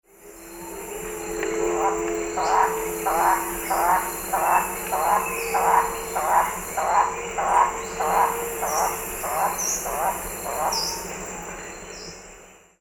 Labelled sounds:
Broad-billed Motmot (Electron platyrhynchum)
- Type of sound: call, agitated calls
- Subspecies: platyrhynchum
- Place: Esmeraldas: Awacachi Biological Corridor, Río Tululví area, Ecuador
- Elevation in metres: 320